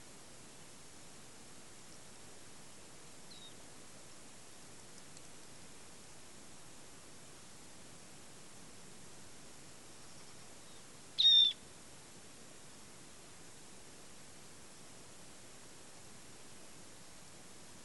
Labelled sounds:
Dunlin (Calidris alpina)
- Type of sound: nocturnal flight call
- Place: Ballycotton, County Cork, Ireland
- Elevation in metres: 0
- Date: 2022-08-22 02:00